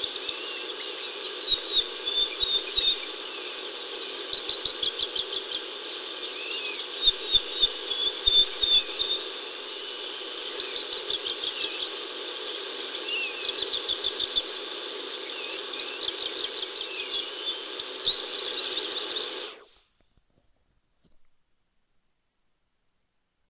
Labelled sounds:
Melodious Lark (Mirafra cheniana)
- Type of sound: repetitve with imitations
- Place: Spitskopvlei, South Africa
- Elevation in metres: 1299
- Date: 2011-03-13
- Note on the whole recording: imitations of Spike-heeled lark,Rufous-eared Warbler, Large-billed Lark, Cloud Cisticola and Desert Cisticola